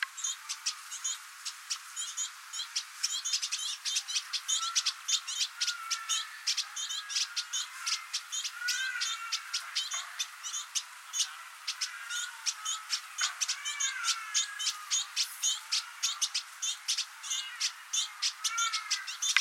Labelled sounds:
Red-billed Firefinch (Lagonosticta senegala)
- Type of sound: begging call, call
- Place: Brufut, Kombo North, Banjul, Gambia
- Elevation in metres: 20
- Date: 2014-01-26 14:00